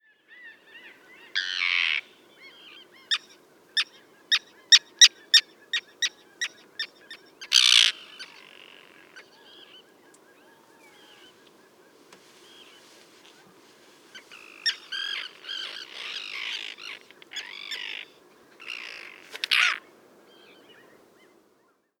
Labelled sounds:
Common Tern (Sterna hirundo)
- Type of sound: alarm call, call, flight call
- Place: Skjelsviksjøen, Bindal Municipality, Nordland, Norway
- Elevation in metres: 0
- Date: 2021-06-03 19:00